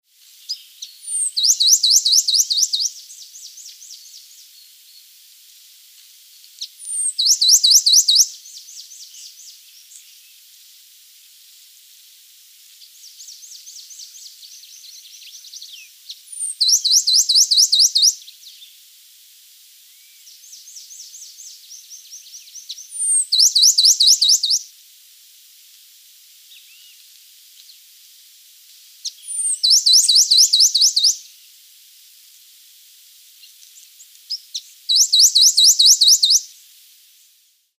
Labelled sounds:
Chaco Sparrow (Rhynchospiza strigiceps)
- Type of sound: song
- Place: La Cumbre, El Pungo, Cordoba, Argentina